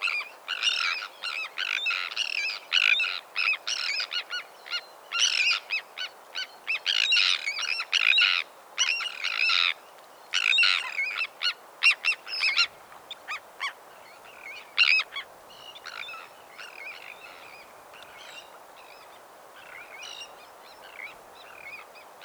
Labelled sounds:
Sandwich Tern (Thalasseus sandvicensis)
- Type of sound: flight call